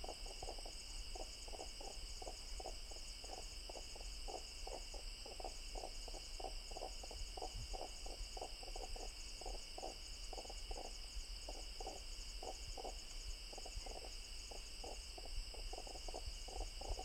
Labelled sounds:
Rote Boobook (Ninox rotiensis)
- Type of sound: song